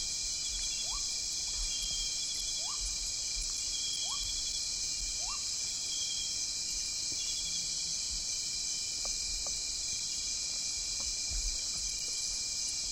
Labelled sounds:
Pauraque (Nyctidromus albicollis)